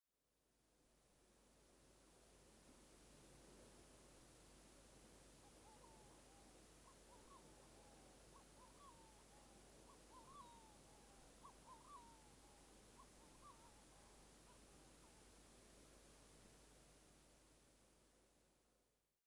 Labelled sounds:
Manx Shearwater (Puffinus puffinus)
- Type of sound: nocturnal flight call
- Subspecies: puffinus
- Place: Rùm, Highland Council, Scotland, United Kingdom
- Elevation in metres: 10
- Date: 2021-05-08 02:33